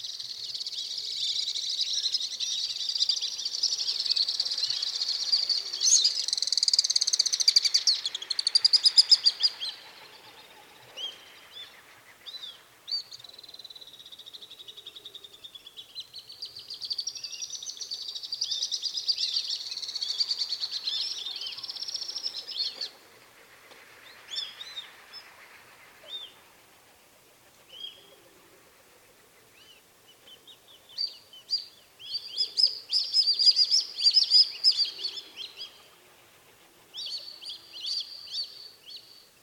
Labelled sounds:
Alpine Swift (Tachymarptis melba)
- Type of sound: flight call